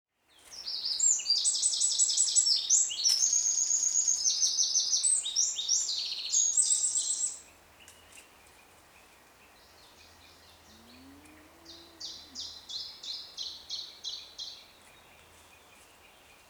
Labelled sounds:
Eurasian Wren (Troglodytes troglodytes)
- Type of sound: song
- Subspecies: hyrcanus
- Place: Tovidarreh, Mazandaran Province, Iran
- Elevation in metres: 1400
- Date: 2022-04-20 08:10